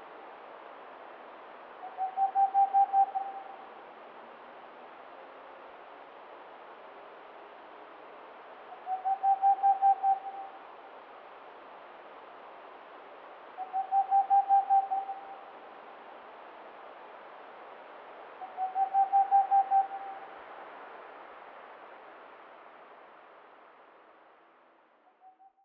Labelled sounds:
Boreal Owl (Aegolius funereus)
- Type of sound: song